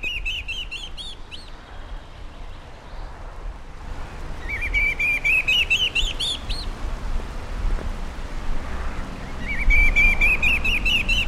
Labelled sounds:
Common Blackbird (Turdus merula)
- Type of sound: song